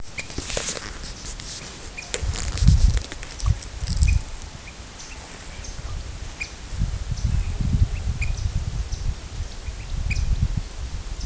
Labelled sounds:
Ash-throated Flycatcher (Myiarchus cinerascens)
- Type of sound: call
- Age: adult
- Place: Valle de La Paz, Honduras
- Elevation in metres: 750
- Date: 2019-12-29 09:30